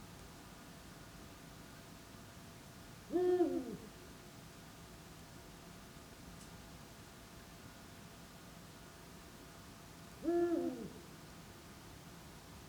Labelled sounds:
Eurasian Eagle-Owl (Bubo bubo)